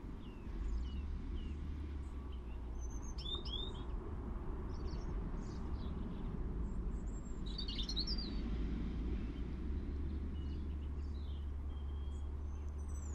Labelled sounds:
European Robin (Erithacus rubecula)
- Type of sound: song
- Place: Ballymoney, Wexford, County Wexford, Ireland
- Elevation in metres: 40
- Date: 2022-11-29 08:30